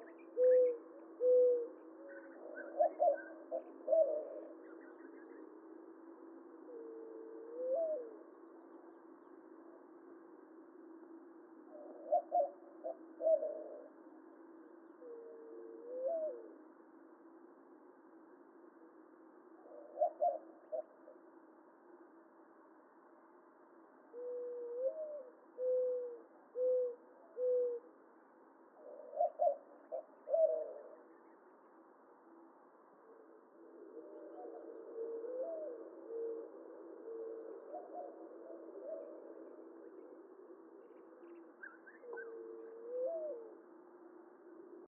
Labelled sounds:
Mourning Dove (Zenaida macroura)